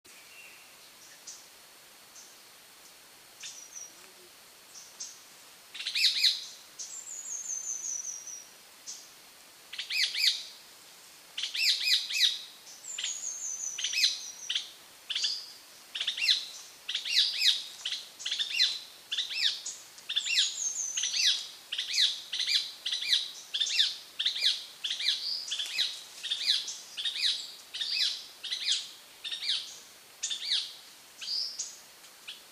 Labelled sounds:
White-collared Foliage-gleaner (Anabazenops fuscus)
- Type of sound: song
- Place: Viçosa, Minas Gerais, Brazil
- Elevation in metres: 800
- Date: 2012-07-06 08:00